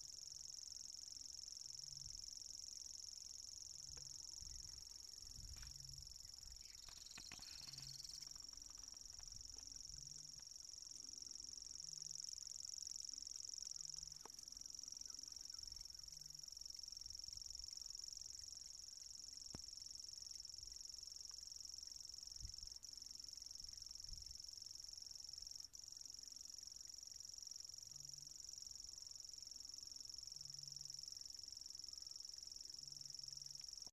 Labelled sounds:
Common Grasshopper Warbler (Locustella naevia)
- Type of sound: song